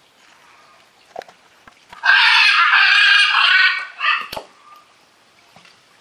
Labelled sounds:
Blue-and-yellow Macaw (Ara ararauna)
- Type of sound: alarm call
- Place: Reserva do Setor Sítio de Recreio Caraíbas-Goiânia, Goiás, Brazil
- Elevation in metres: 750
- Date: 2020-10-11 7:53